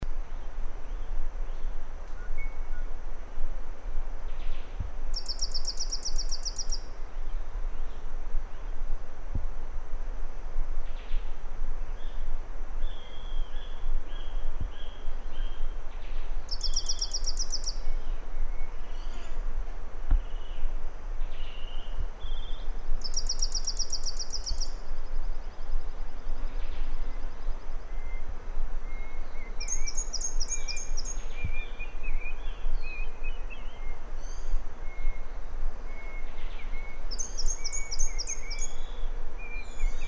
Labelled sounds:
Mistletoebird (Dicaeum hirundinaceum)
- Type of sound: song
- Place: Wooroonooran, Cairns Regional, Queensland, Australia
- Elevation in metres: 360
- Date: 2010-10-12 08:00
- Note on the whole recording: There were Black-headed Honeyeaters, but did not see the singing bird. See ID discussion. Honeyeater is hwite-throated